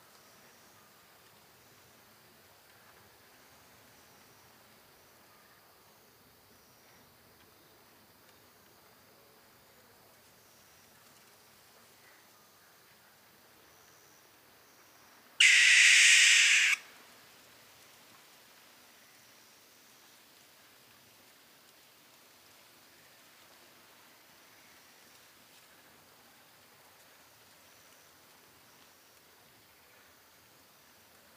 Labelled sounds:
American Barn Owl (Tyto furcata)
- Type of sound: alarm call